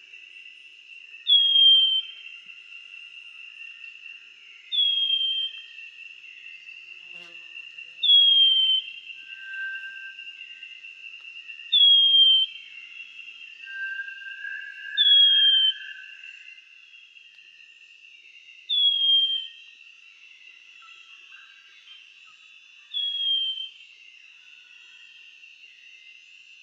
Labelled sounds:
Collared Gnatwren (Microbates collaris)
- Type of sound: song